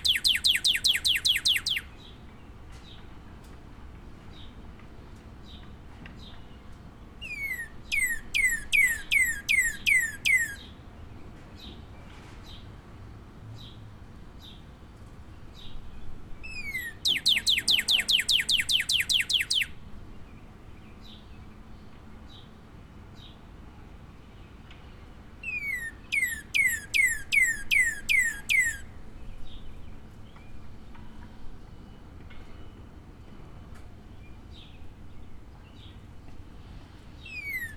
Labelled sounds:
Northern Cardinal (Cardinalis cardinalis)
- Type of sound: song